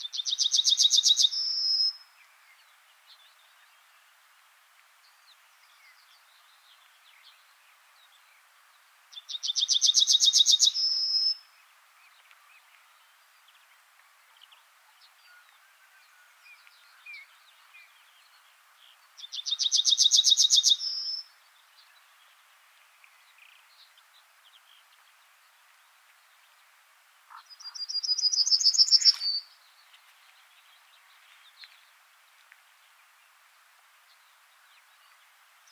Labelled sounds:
Yellowhammer (Emberiza citrinella)
- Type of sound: song